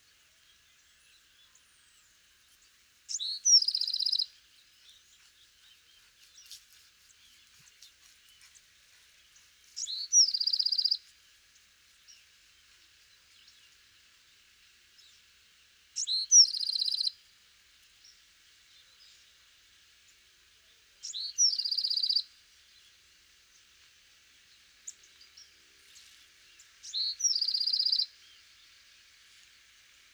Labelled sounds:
Bewick's Wren (Thryomanes bewickii)
- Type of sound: song